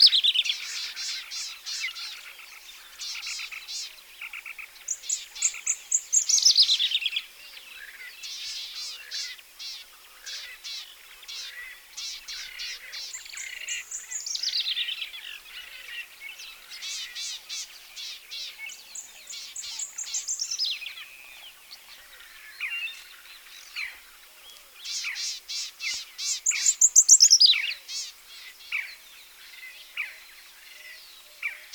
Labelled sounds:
Pink-breasted Lark (Calendulauda poecilosterna)
- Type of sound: song